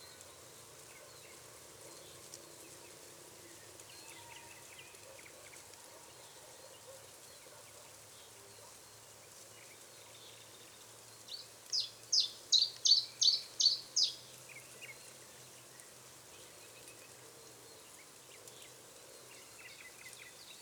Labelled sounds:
Common Chiffchaff (Phylloscopus collybita)
- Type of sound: song